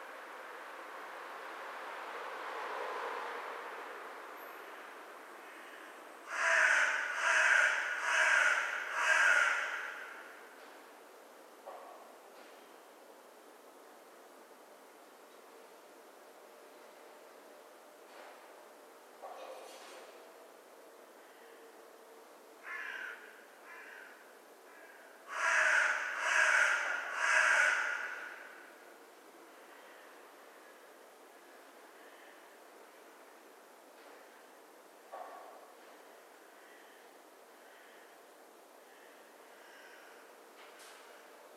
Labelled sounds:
Hooded Crow (Corvus cornix)